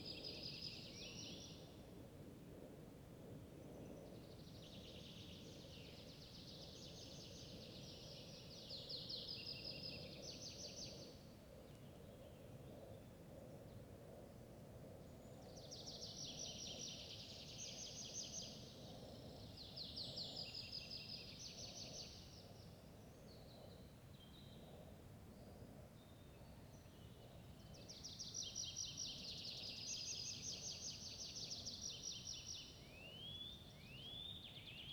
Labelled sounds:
Tree Pipit (Anthus trivialis)
- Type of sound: song